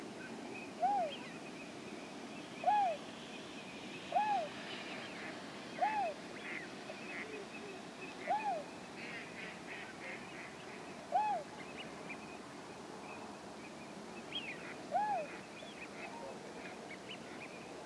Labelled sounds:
Tundra Swan (Cygnus columbianus)
- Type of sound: nocturnal flight call
- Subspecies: bewickii
- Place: Radonvilliers, Aube, Grand Est, France
- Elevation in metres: 140
- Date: 2022-01-01 00:30